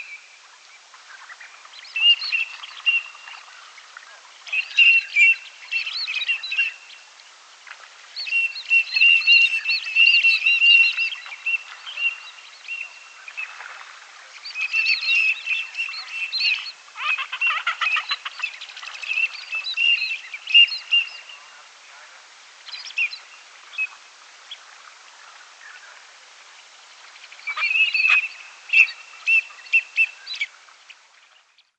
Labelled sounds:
Yellow-billed Teal (Anas flavirostris)
- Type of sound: call